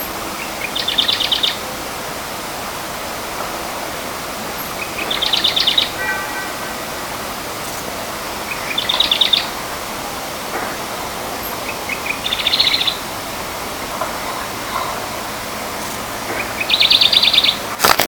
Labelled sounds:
Radde's Warbler (Phylloscopus schwarzi)
- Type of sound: song